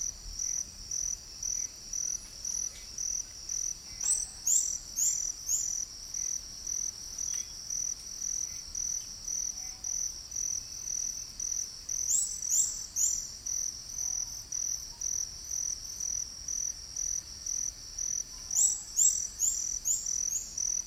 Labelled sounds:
Bar-breasted Piculet (Picumnus aurifrons)
- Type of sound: song